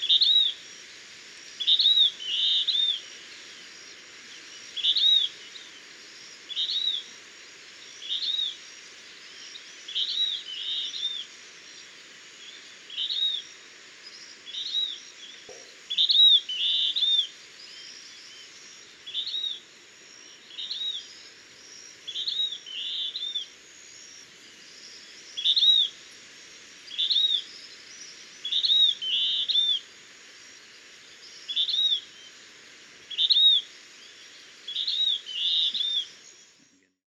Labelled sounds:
Yellow-bellied Elaenia (Elaenia flavogaster)